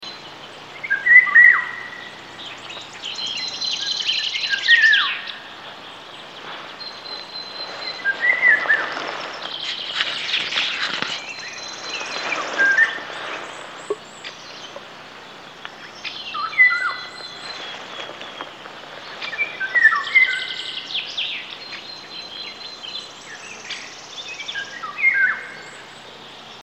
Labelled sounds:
Eurasian Golden Oriole (Oriolus oriolus)
- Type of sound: song
- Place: Svänö, Store Mosse National Park, Sweden
- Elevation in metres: 175
- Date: 2012-06-05 09:30
- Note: 2 cy male, seen well in response to playback. Mostly high in birch and oak trees in a cattle pasture